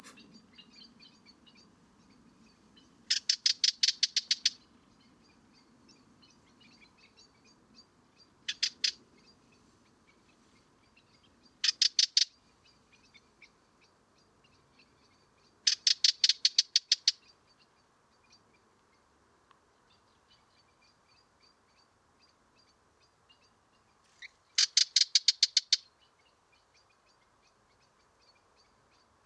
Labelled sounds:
Sardinian Warbler (Curruca melanocephala)
- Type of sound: call
- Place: El Garraf (near Sitges), Barcelona, Catalunya, Spain
- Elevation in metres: 340
- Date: 2020-01-03 17:00